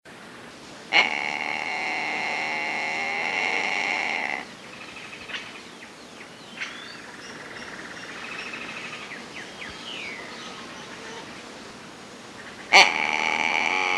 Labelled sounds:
Black-collared Hawk (Busarellus nigricollis)
- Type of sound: alarm call, subsong
- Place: Rio Pixaim, Poconé, Mato Grosso, Brazil
- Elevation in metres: 120
- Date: 2004-07-10 9:00
- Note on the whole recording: DCB 477-4